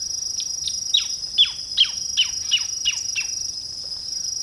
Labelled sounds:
Greater Thornbird (Phacellodomus ruber)
- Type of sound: call
- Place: Pilcomayo, Formosa, Argentina
- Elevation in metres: 80
- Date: 2018-04-20 08:30